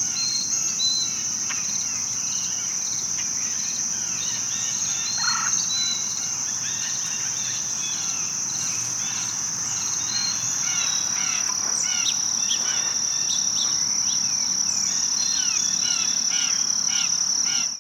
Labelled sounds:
Blue Jay (Cyanocitta cristata)
- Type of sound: call